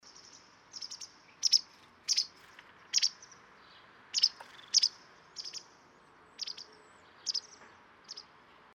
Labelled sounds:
White Wagtail (Motacilla alba)
- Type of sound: flight call
- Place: Esparreguera, Catalonia, Spain
- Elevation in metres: 190
- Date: 2010-07-12 11:30